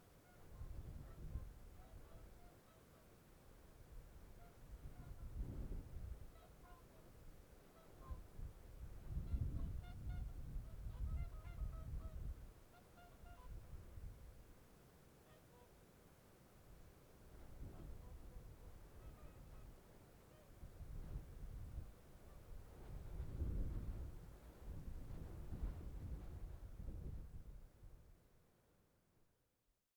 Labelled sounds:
Whooper Swan (Cygnus cygnus)
- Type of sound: nocturnal flight call